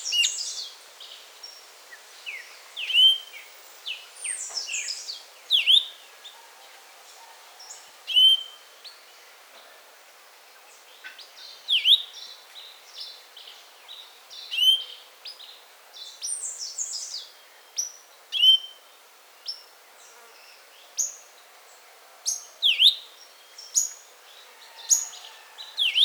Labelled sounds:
Thick-billed Euphonia (Euphonia laniirostris)
- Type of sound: call